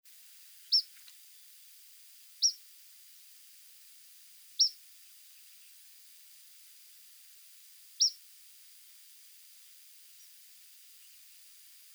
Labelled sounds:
Vermilion Flycatcher (Pyrocephalus obscurus)
- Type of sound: call
- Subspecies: flammeus
- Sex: male
- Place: San Bernardino National Wildlife Refuge, Cochise County, Arizona, United States
- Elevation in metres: 1100
- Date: 2012-04-10 07:47